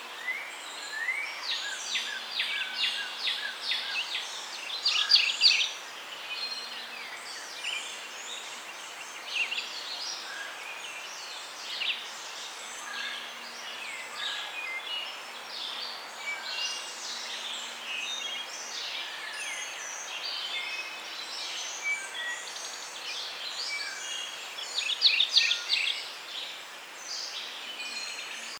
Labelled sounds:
Mourning Warbler (Geothlypis philadelphia)
- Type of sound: song